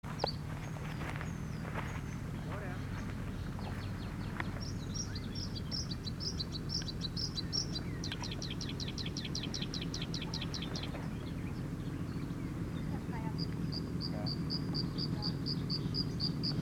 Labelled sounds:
Bluethroat (Luscinia svecica)
- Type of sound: song
- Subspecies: volgae
- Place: Morgaushskiy Rayon, Chuvashia, Russian Federation
- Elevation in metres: 60
- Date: 2020-06-17 20:00